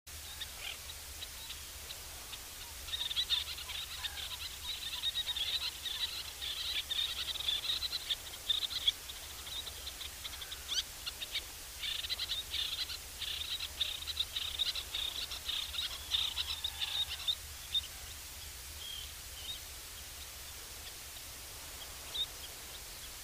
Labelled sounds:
Little Tern (Sternula albifrons)
- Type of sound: flight call
- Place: salinas de bonanza, sanlúcar de barrameda, cádiz, andalucía, Spain
- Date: 2016-08-07